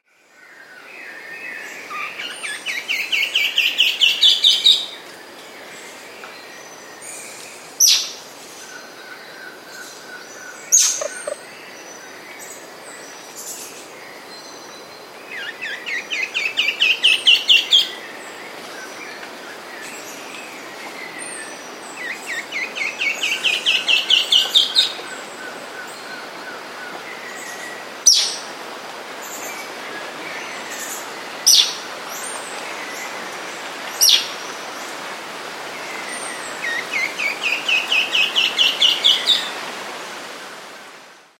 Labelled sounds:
Ceara Gnateater (Conopophaga cearae)
- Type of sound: song
- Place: Hotel Remanso, Guaramiranga, Brazil
- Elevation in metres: 800
- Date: 2017-02-14 08:00